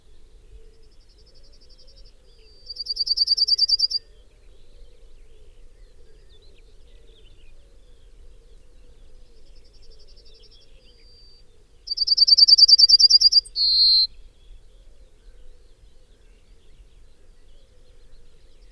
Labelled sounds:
Yellowhammer (Emberiza citrinella)
- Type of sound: song
- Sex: male
- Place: Ryedale District (near Helperthorpe), North Yorkshire, England, United Kingdom
- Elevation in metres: 80
- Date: 2011-07-03 06:17